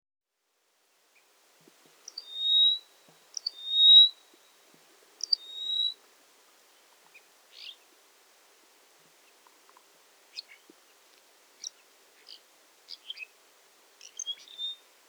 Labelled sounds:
Bar-tailed Lark (Ammomanes cinctura)
- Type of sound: song
- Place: Fderik, Tiris Zemmour, Mauritania
- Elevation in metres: 340
- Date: 1999-04-11 17:30